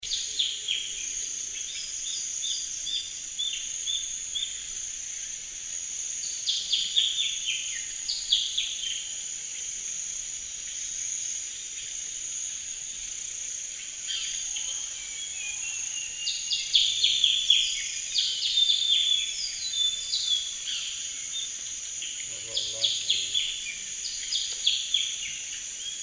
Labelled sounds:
Obscure Honeyeater (Caligavis obscura)
- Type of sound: call
- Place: Km14 Boystown Road, Kiunga, Western Province, Papua New Guinea
- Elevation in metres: 30
- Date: 2007-06-29 09:16